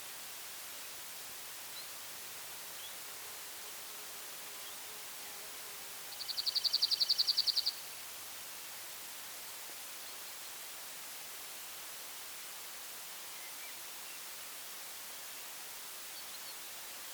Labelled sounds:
Cirl Bunting (Emberiza cirlus)
- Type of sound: song